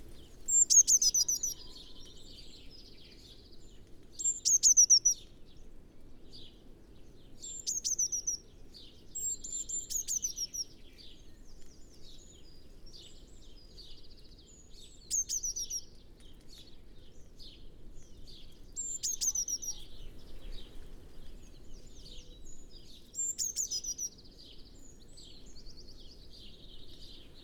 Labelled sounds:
Eurasian Blue Tit (Cyanistes caeruleus)
- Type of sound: call